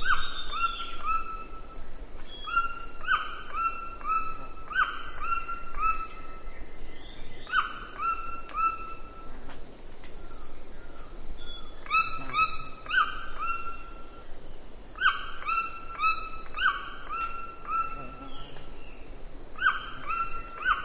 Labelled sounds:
White-throated Toucan (Ramphastos tucanus)
- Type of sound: song